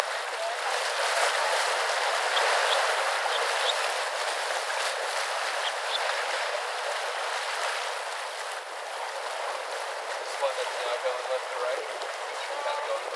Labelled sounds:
Purple Sandpiper (Calidris maritima)
- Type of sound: call, cheep
- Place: Barnegat, NJ, United States
- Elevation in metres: 0
- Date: 2020-01-10 10:00